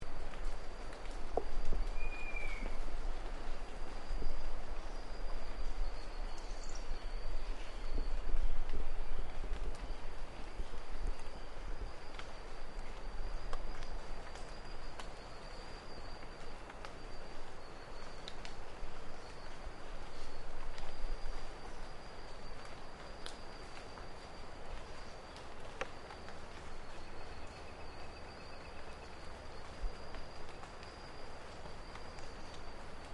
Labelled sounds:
Scaled Fruiteater (Ampelioides tschudii)
- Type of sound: song
- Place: Yellow House trail, Mindo, Pichincha, Ecuador
- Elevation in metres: 1400
- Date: 2011-04-16 08:30
- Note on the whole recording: Bird may have been perched in a tree nearby but facing away from my position, in increasingly dense forest. Call note repeated only twice in this cut. Call frequency about 1 per minute. Note: same individual and same recording session as XC114028